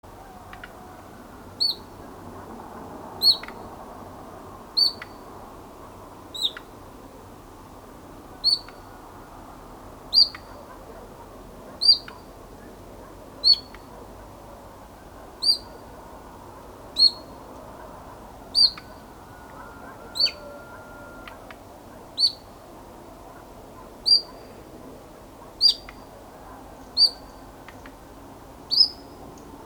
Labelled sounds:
Common Chiffchaff (Phylloscopus collybita)
- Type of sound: call
- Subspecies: tristis
- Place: Yashkul', Yashkulsky District, Republic of Kalmykia, Russian Federation
- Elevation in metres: -10
- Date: 2023-09-11 17:30